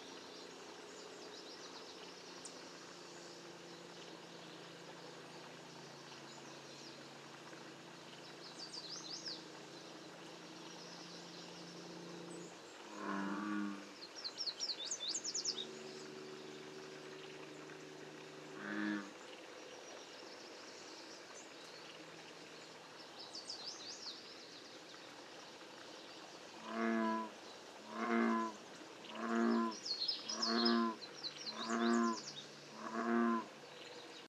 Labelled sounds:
Common Yellowthroat (Geothlypis trichas)